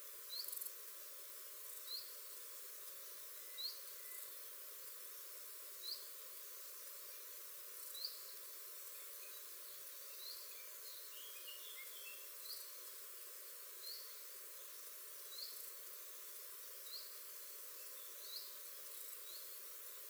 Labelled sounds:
Common Chiffchaff (Phylloscopus collybita)
- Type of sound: call, song
- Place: Bobingen / Schwettinger -in Bayern, Germany
- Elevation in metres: 516
- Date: 2018-07-19